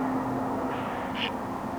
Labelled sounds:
Purple Heron (Ardea purpurea)
- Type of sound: nocturnal flight call
- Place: Site de suivi de la migration des rapaces du défilé de l'Écluse (near Chevrier), Haute-Savoie, Auvergne-Rhône-Alpes, France
- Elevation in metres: 420
- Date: 2023-10-10 02:50